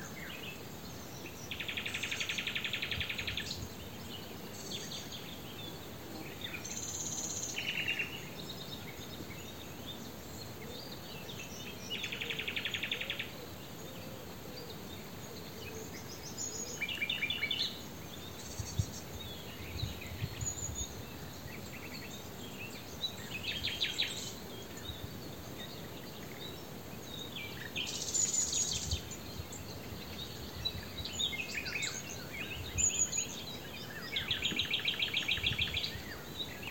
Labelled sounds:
Common Nightingale (Luscinia megarhynchos)
- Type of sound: song